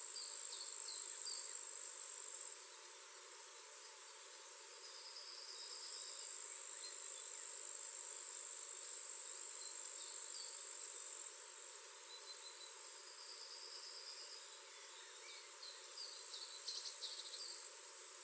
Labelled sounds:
Common Chiffchaff (Phylloscopus collybita)
- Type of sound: song